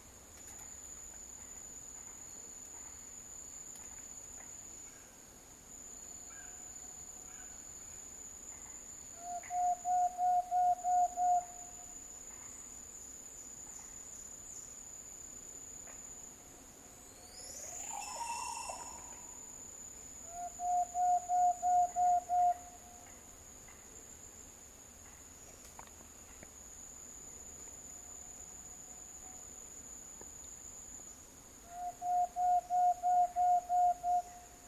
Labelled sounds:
Thrush-like Antpitta (Myrmothera campanisona)
- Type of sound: song